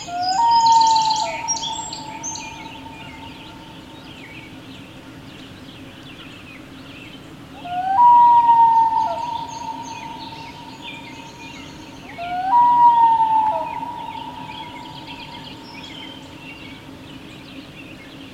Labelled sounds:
Common Loon (Gavia immer)
- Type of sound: song